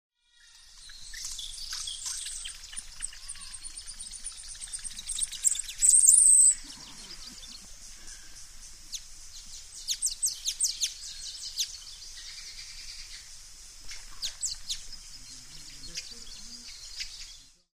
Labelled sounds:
Sakalava Weaver (Ploceus sakalava)
- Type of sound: call, song
- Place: Ifaty spiny forest, Toliara, Madagascar
- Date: 2012-10-17 09:00